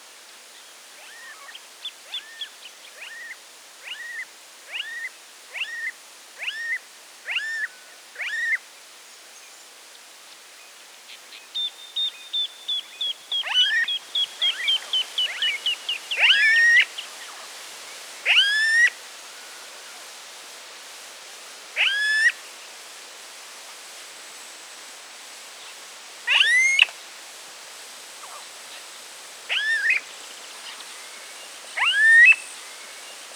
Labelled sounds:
Smooth-billed Ani (Crotophaga ani)
- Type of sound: call, flight call
- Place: Fazenda Rio Negro, Rio Negro, Aquidauana, Mato Grosso do Sul, Brazil
- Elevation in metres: 115
- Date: 1999-06-01 7:33
- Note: DCB 256-9k